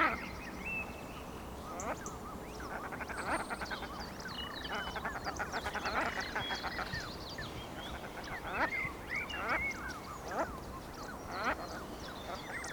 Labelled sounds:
Common Shelduck (Tadorna tadorna)
- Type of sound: call